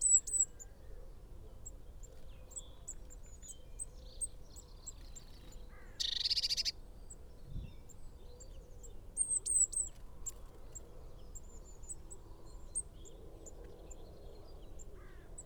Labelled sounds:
Eurasian Blue Tit (Cyanistes caeruleus)